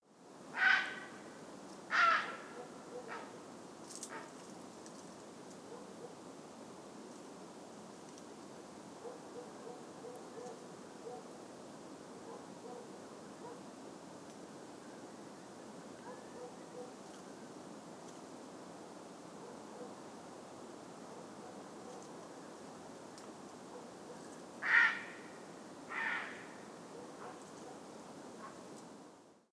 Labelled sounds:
Grey Heron (Ardea cinerea)
- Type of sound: nocturnal flight call
- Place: Yumurtalık Lagünleri Milli Parkı (Halep çamı ormanı), Adana, Turkey
- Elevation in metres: 0
- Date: 2020-12-28 02:55